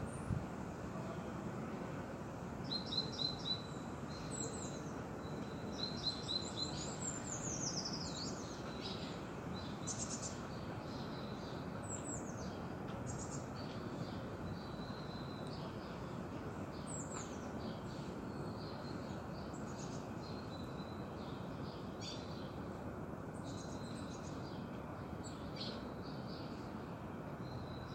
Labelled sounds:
Eurasian Treecreeper (Certhia familiaris)
- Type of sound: song